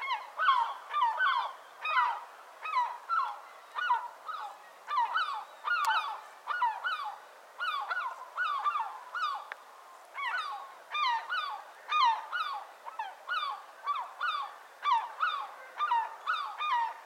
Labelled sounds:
European Herring Gull (Larus argentatus)
- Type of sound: call